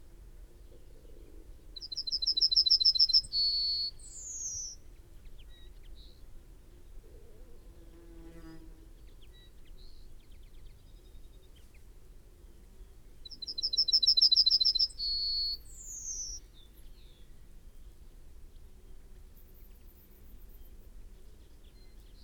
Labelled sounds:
Yellowhammer (Emberiza citrinella)
- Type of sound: song
- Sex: male
- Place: Ryedale District (near Helperthorpe), North Yorkshire, England, United Kingdom
- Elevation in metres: 80
- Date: 2011-07-11 08:17